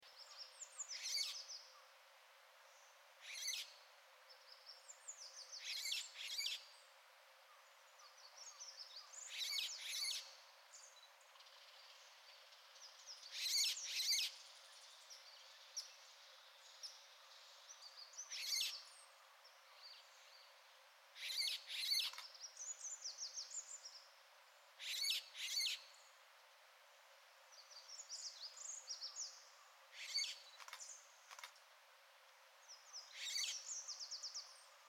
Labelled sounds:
Dwarf Jay (Cyanolyca nanus)
- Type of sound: call
- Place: Cañada de León, Santa Catarina Ixtepeji, Oaxaca, Mexico
- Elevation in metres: 2900
- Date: 2021-12-20 07:00